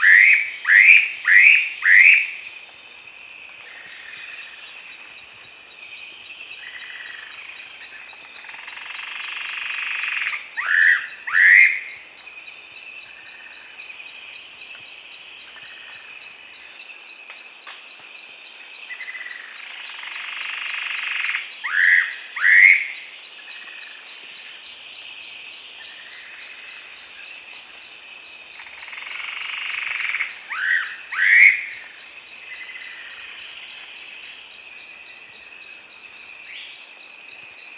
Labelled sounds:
Cryptic Treehunter (Cichlocolaptes mazarbarnetti)
- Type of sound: dawn song